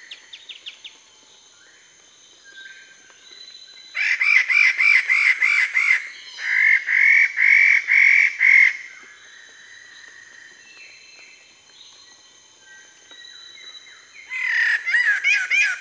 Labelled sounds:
Standardwing (Semioptera wallacii)
- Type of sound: song